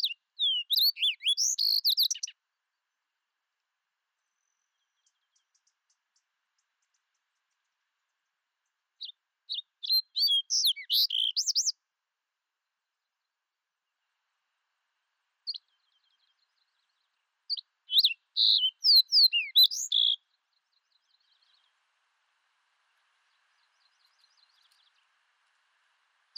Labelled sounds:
Slate-colored Fox Sparrow (Passerella schistacea)